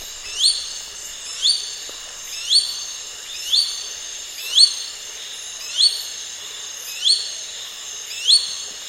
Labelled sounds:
Variable Goshawk (Accipiter hiogaster)
- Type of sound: call
- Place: Weda, Central Halmahera, North Maluku, Indonesia
- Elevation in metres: 200
- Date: 2013-09-16 18:30